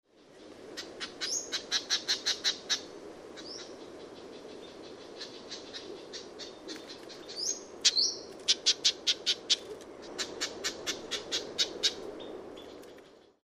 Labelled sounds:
Slaty Monarch (Mayrornis lessoni)
- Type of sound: call
- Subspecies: lessoni
- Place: Vunisea - Namara Road, Kadavu, Fiji
- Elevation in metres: 100
- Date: 2012-06-28 13:55
- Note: Scolding or alarm calls from a bird moving through mid strata of a patch of secondary forest. Recording Equipment: Telinga Pro 7 Stereo Dat Mic, Sound Devices 702